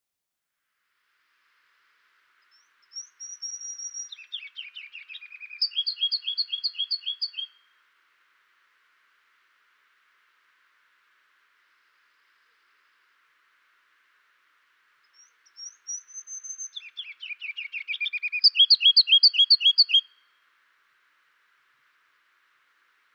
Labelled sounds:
Ruby-crowned Kinglet (Corthylio calendula)
- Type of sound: song
- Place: Healy, Denali, Alaska, United States
- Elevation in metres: 420
- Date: 2016-06-07 06:30